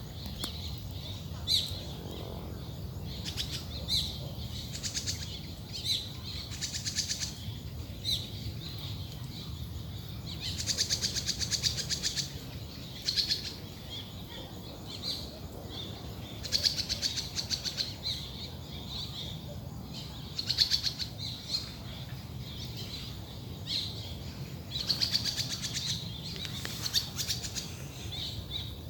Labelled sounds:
White-gaped Honeyeater (Stomiopera unicolor)
- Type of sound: song